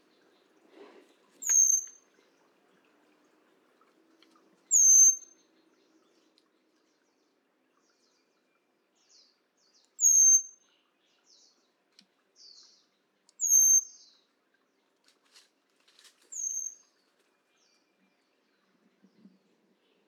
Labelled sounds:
Blue Whistling Thrush (Myophonus caeruleus)
- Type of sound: call
- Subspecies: caeruleus
- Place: Pak Sha O, Sai Kung District, New Territories, Hong Kong, China
- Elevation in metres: 70
- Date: 2013-02-10 07:30
- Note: Riparian evergreen secondary broadleaf woodland. 8dB NR